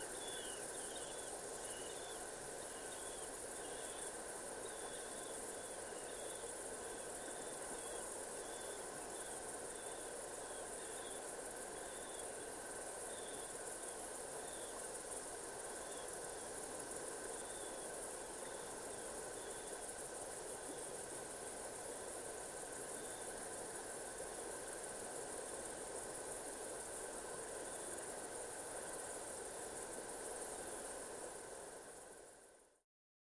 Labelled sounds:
Dunlin (Calidris alpina)
- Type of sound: nocturnal flight call